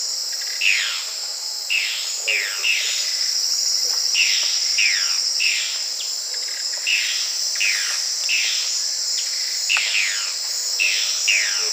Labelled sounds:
Dusky-throated Antshrike (Thamnomanes ardesiacus)
- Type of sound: call
- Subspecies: ardesiacus
- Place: Sani Lodge, Sucumbíos, Ecuador
- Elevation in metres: 240
- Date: 2019-05-27 10:00